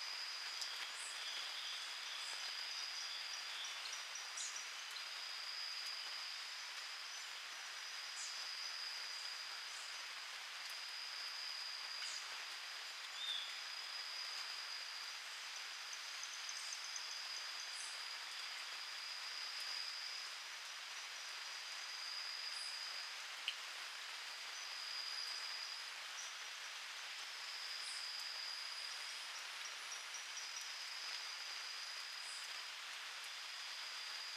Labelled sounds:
Ochre-breasted Antpitta (Grallaricula flavirostris)
- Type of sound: call